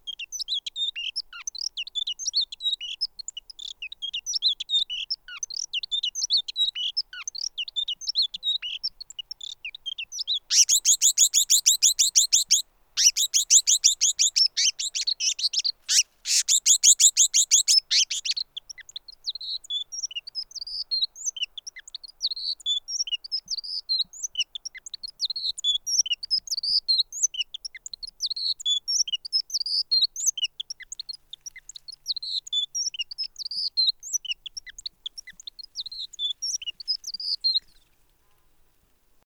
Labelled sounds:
Timberline Wren (Thryorchilus browni)